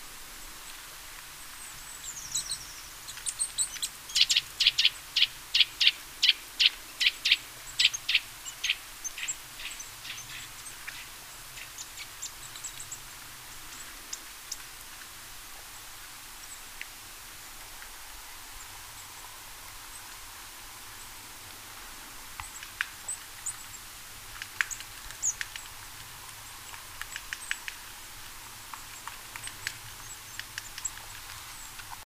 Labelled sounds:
Eurasian Nuthatch (Sitta europaea)